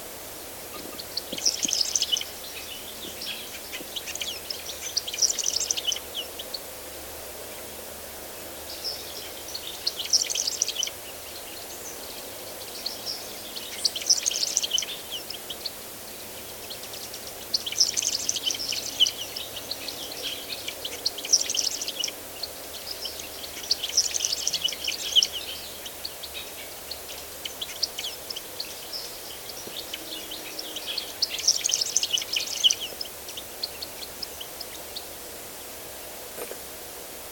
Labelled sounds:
Elegant Euphonia (Chlorophonia elegantissima)
- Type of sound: song
- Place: Parque las maravillas, Ciudad de México, Mexico
- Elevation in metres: 3000
- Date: 2021-12-12 09:00